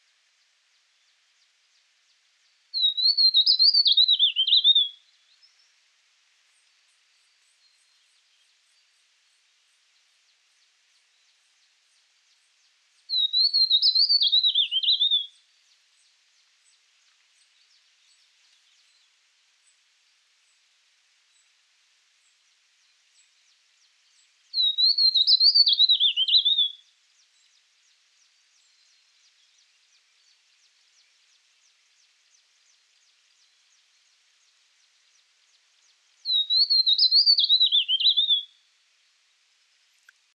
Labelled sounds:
Chinese Cupwing (Pnoepyga mutica)
- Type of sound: song